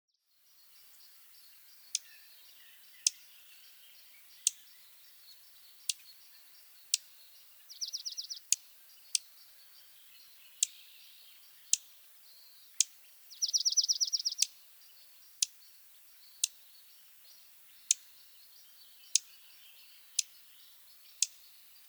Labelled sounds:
Dark-eyed Junco (Junco hyemalis)
- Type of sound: call, song
- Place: Mount Laguna, Desert View Rd, San Diego County, California, United States
- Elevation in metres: 1800
- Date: 2022-06-08 06:41
- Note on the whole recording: singing bird in background